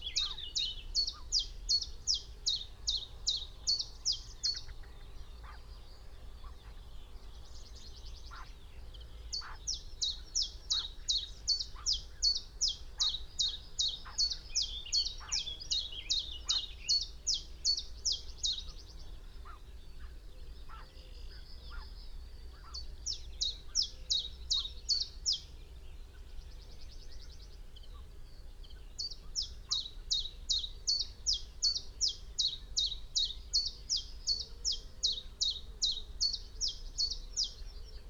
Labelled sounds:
Carrion Crow (Corvus corone)